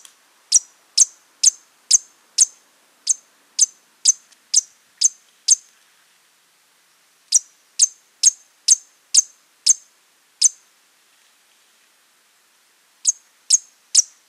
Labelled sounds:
Sparkling Violetear (Colibri coruscans)